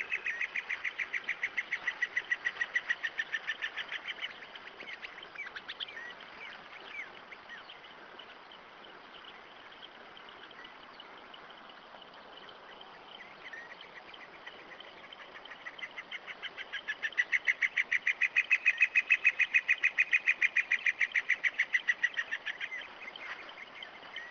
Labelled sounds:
Jameson's Snipe (Gallinago jamesoni)
- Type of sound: flight call